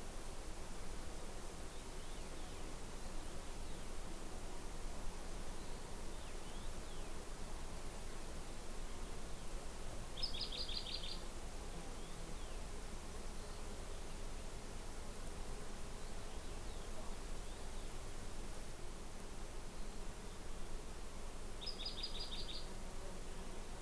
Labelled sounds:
Dusky Warbler (Phylloscopus fuscatus)
- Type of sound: song